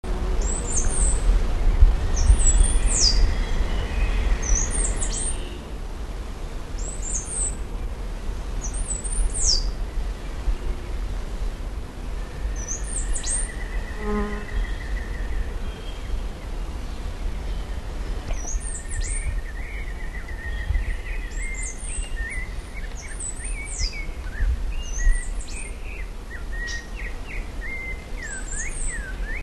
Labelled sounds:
White-browed Brushfinch (Arremon torquatus)
- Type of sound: Song
- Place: Calilegua NP, Jujuy, Argentina
- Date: 1997-09-30